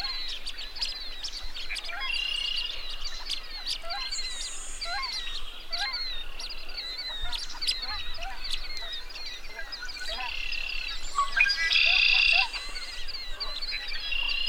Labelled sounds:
Red-winged Blackbird (Agelaius phoeniceus)